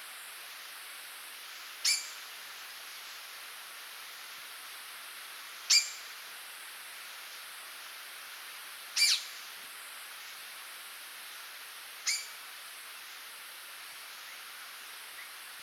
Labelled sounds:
Black-throated Grosbeak (Saltator fuliginosus)
- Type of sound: call